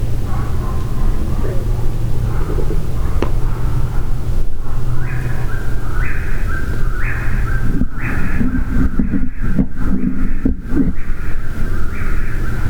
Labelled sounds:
Eastern Whip-poor-will (Antrostomus vociferus)